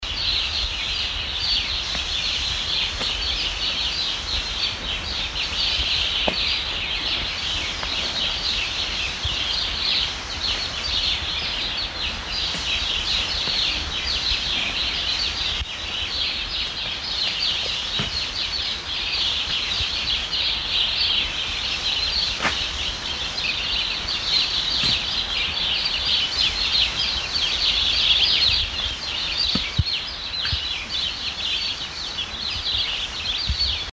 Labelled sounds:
Grey-throated White-eye (Zosterops rendovae)
- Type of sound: call
- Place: Baranaigasi Ridge, Makira, Solomon Islands
- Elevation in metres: 900
- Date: 2006-12-02 10:00
- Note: Tape ref. B 612-620, 621-633